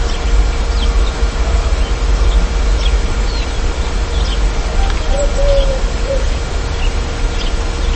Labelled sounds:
Eurasian Siskin (Spinus spinus)
- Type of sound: flight call
- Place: Gmina Kęty (near Kęty), Powiat oświęcimski, Małopolskie, Poland
- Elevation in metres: 280
- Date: 2022-01-24 15:15